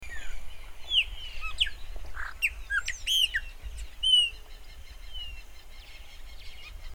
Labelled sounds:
Chopi Blackbird (Gnorimopsar chopi)
- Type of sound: song
- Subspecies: chopi
- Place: Forestal Belga (Cruce Caballero), San Pedro, Misiones, Argentina
- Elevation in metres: 420
- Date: 2019-10-14 10:00
- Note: BLL524-07 "AVES ARGENTINAS/AOP Inventario Fauna"